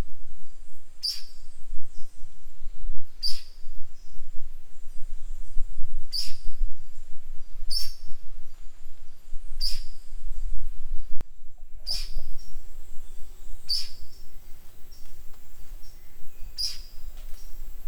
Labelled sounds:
Plain-brown Woodcreeper (Dendrocincla fuliginosa)
- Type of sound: song